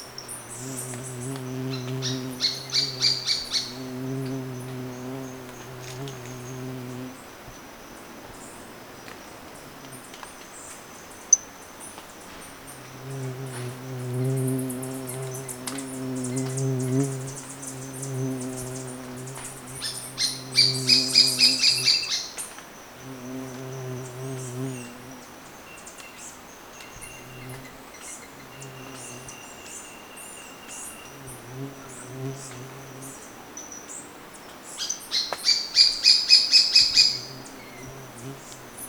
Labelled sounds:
Uniform Treehunter (Thripadectes ignobilis)
- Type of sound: song